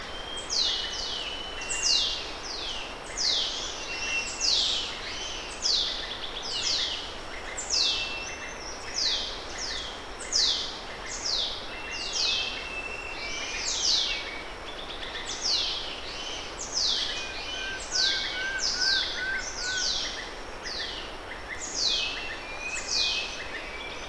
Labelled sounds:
Fulvous Shrike-Tanager (Lanio fulvus)
- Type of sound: song
- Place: Lower escalera, Bolivar, Venezuela
- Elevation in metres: 200
- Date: 2002-07-26 07:30
- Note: ID certainty 100%. (Archiv. tape 153 side B track 3 seq. A)